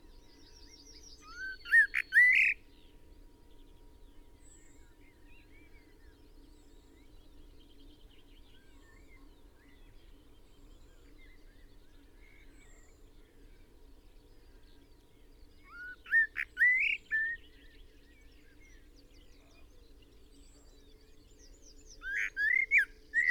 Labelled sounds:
Common Blackbird (Turdus merula)
- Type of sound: song